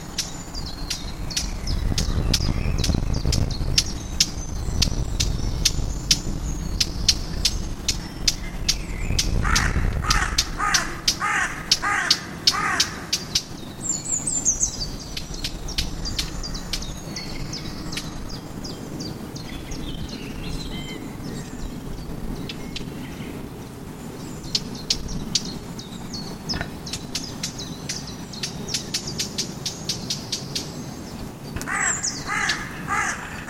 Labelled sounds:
Eurasian Wren (Troglodytes troglodytes)
- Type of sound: call
- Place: Woluwe-Saint-Pierre, Bruxelles, Belgium
- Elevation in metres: 50
- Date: 2015-06-14 09:15